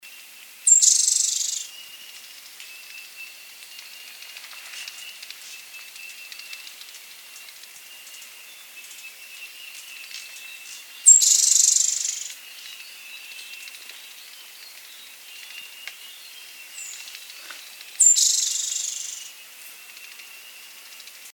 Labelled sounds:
White-sided Flowerpiercer (Diglossa albilatera)
- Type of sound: song
- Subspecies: albilatera
- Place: RNA El Dorado, Sierra de Santa Marta, Magdalena, Colombia
- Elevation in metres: 2550
- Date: 2007-11-02 07:51